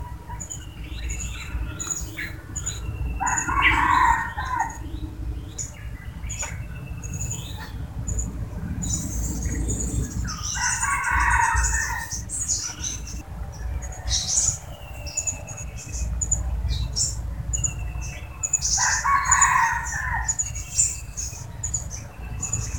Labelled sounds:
Red Junglefowl (Gallus gallus)
- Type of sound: call
- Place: Pulau Ubin, Singapore
- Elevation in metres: 0
- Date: 2018-08-09 08:59